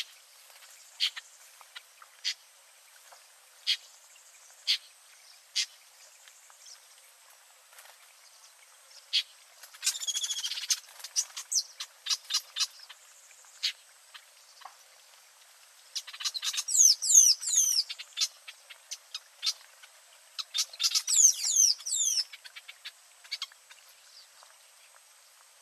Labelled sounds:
Black-headed Weaver (Ploceus melanocephalus)